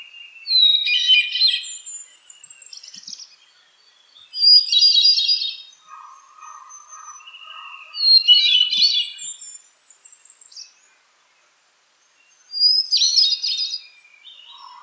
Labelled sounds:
Hermit Thrush (Catharus guttatus)
- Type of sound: song
- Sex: male
- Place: Gustavus, Hoonah-Angoon Census Area, Alaska, United States
- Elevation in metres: 40
- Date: 2023-05-16 10:00